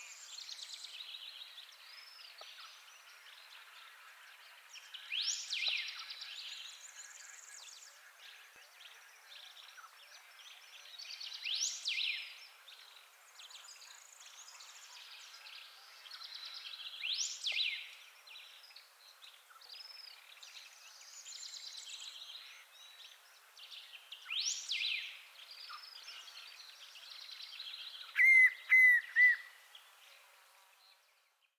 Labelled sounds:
Chaco Puffbird (Nystalus striatipectus)
- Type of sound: song